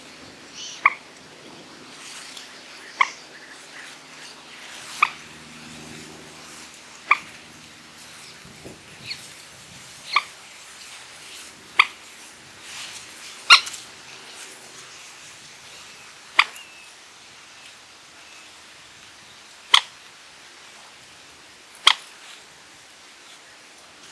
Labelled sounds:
Common Moorhen (Gallinula chloropus)
- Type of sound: adult calling ckicks, call
- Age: adult
- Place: Lansargues, Hérault, Occitanie, France
- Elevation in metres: 0
- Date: 2017-07-22 20:00